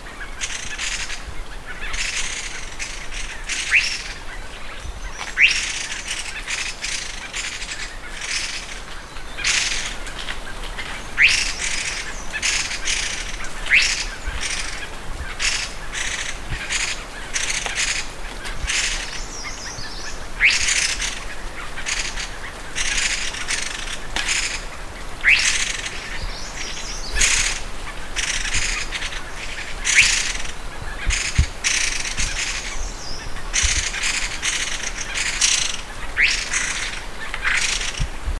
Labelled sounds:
Coral-billed Scimitar Babbler (Pomatorhinus ferruginosus)